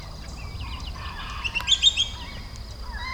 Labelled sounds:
Giant Kingbird (Tyrannus cubensis)
- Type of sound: song
- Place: Rancho La Belén, Najasa, Camagüey, Cuba
- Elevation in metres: 130
- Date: 2018-03-02 07:00